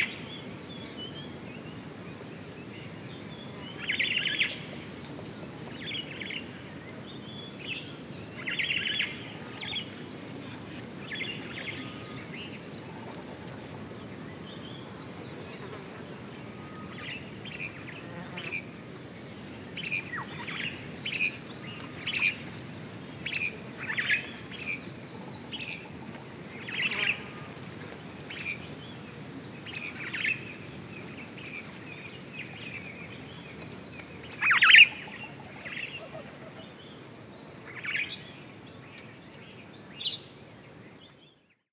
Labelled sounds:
Cape Starling (Lamprotornis nitens)
- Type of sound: call